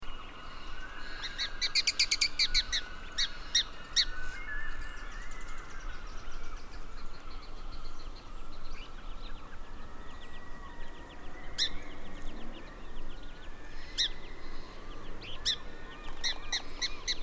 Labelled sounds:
Song Sparrow (Melospiza melodia)
- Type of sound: call
- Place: Rocky Point Bird Observatory, Metchosin, Vancouver Island, BC, Canada
- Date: 2012-10-01 07:29